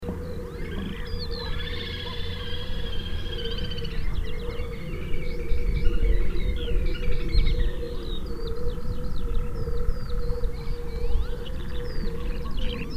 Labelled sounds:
Little Grebe (Tachybaptus ruficollis)
- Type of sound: song
- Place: Mining subsidence by village Nadrybie-Wieś (zapadlisko kopalniane koło Nadrybia-Wiesi), Poland
- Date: 2011-04-25 11:00